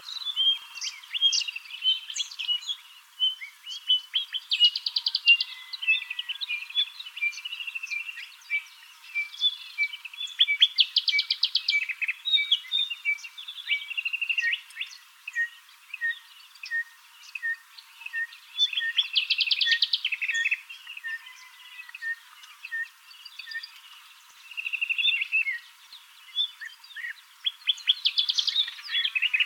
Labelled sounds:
Pririt Batis (Batis pririt)
- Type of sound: call
- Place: City of Matlosana (near Dominion Reefs), Southern DC, North West, South Africa
- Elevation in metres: 1500
- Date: 2021-01-23 07:00